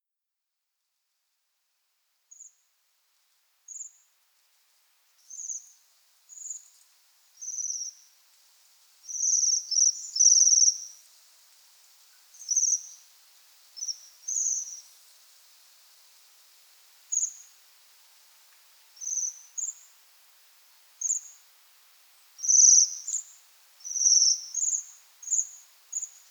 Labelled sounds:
Bohemian Waxwing (Bombycilla garrulus)
- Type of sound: call, flight call
- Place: Lauwersoog, Het Hogeland, Groningen, Netherlands
- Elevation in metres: 0
- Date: 2019-11-22 12:44
- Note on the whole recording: 6 birds present